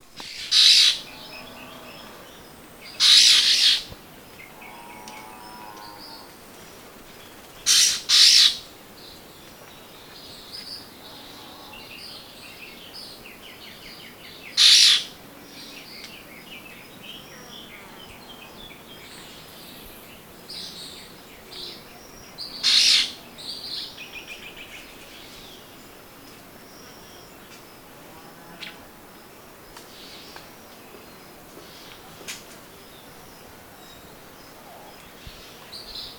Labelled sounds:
Palmchat (Dulus dominicus)
- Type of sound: call
- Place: Los Limones, Dominican Republic
- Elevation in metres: 280
- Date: 2014-09-29 06:30